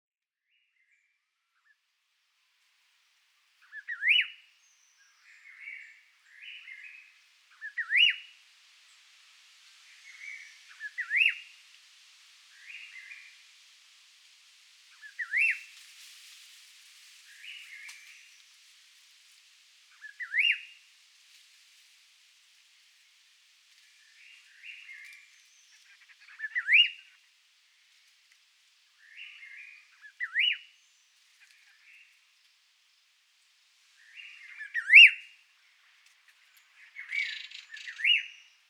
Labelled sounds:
Silver-eared Laughingthrush (Trochalopteron melanostigma)
- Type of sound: call
- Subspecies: melanostigma
- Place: Tambon Ban Luang, Amphoe Chom Thong, Chang Wat Chiang Mai, Thailand
- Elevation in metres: 2600
- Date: 2016-02-21 18:00